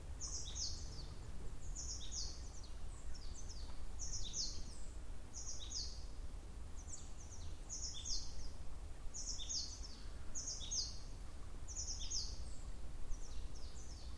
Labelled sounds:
African Blue Tit (Cyanistes teneriffae)
- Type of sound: call, song
- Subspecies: teneriffae
- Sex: male
- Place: Close to La Caldera, Aguamansa (La Orotava), Tenerife, Canary Islands, Spain
- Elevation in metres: 1200
- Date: 2019-05-08 18:00
- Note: Two African Blue Tits calling and singing in the same area, one of them closer than the other